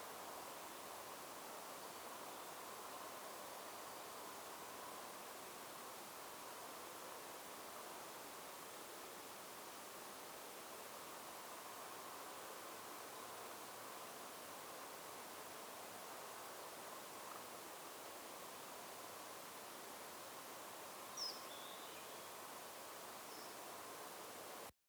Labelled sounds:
Common Kingfisher (Alcedo atthis)
- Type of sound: flight call